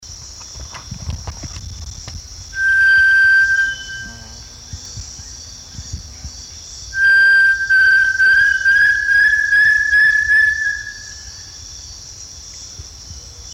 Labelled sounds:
Variegated Tinamou (Crypturellus variegatus)
- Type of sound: song
- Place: Orellana: 'Maxus' road km 37 (27 km SSE Pompeya), Ecuador
- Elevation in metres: 250
- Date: 1994-07-12 10:30